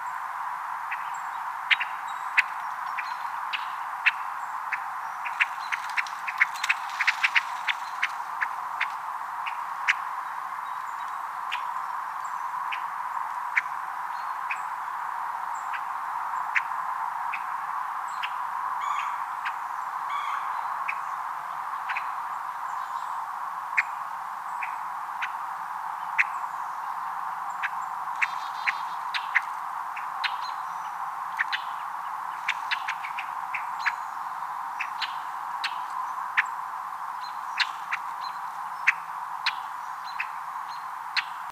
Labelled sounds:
Rusty Blackbird (Euphagus carolinus)
- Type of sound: call